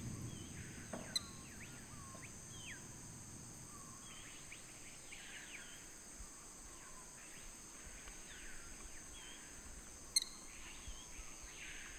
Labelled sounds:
Bat Falcon (Falco rufigularis)
- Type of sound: flight call